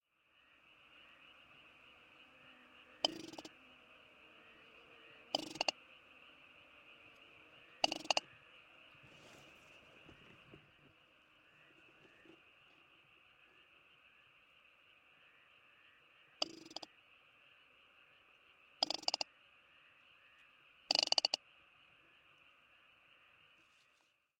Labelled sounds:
Band-bellied Crake (Zapornia paykullii)
- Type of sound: call
- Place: Muraviovka Park, Russian Federation
- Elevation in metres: 120
- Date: 2016-06-19 21:49
- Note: Reaction of playback (song: XC319944)